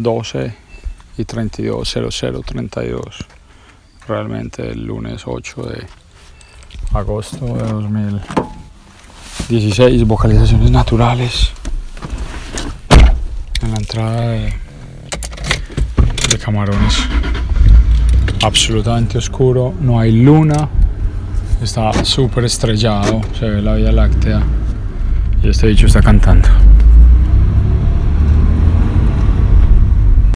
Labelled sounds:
Striped Cuckoo (Tapera naevia)
- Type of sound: song